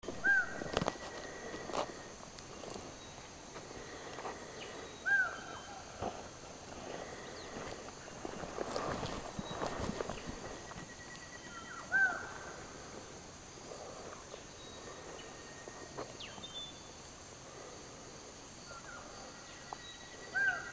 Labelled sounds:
Twelve-wired Bird-of-paradise (Seleucidis melanoleucus)
- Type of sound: call
- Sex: male
- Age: adult
- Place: Karawari River near Karawari Lodge, Wosera-Gawi, East Sepik Province, Papua New Guinea
- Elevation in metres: 40
- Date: 2010-07-18 06:45
- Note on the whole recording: The usual early morning display call of the male at his song post on the river bank